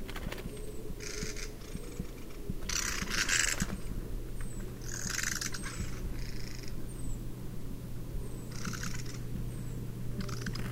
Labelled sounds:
Mistle Thrush (Turdus viscivorus)
- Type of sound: call